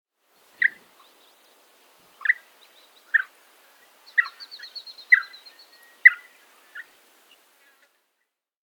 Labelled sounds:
Singing Honeyeater (Gavicalis virescens)
- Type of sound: call
- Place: Bowra Station, near Cunnamulla, Queensland, Australia
- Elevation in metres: 200
- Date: 2015-10-15 09:30